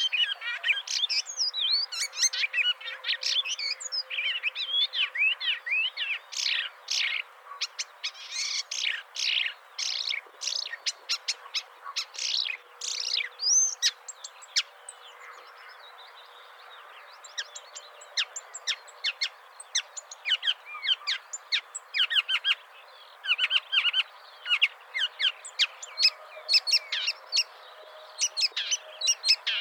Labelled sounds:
Icterine Warbler (Hippolais icterina)
- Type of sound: song